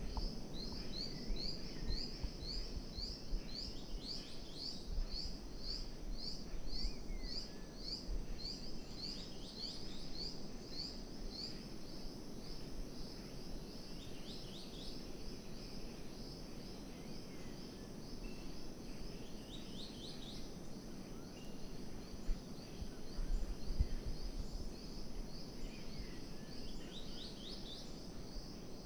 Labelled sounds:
Wedge-billed Woodcreeper (Glyphorynchus spirurus)